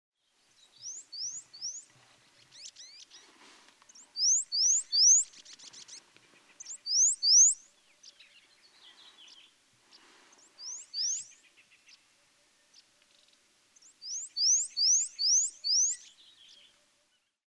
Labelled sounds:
Cape Penduline Tit (Anthoscopus minutus)
- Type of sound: song
- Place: Namibgrens guest farm, Namibia
- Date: 2016-11-06 7:00